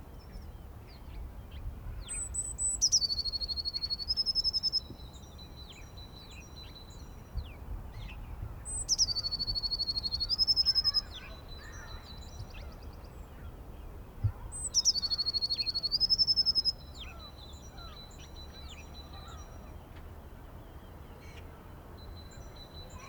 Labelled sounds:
Eurasian Blue Tit (Cyanistes caeruleus)
- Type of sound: song